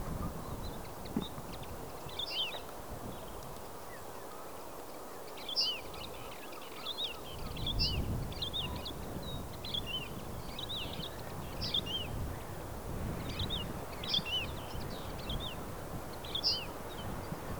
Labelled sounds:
Woodlark (Lullula arborea)
- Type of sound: flight call
- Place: Kelling Heath, Norfolk, United Kingdom
- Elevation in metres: 30
- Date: 2016-03-30 10:00
- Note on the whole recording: Recording not modified. Heathland - Gorse, heather. Flying overhead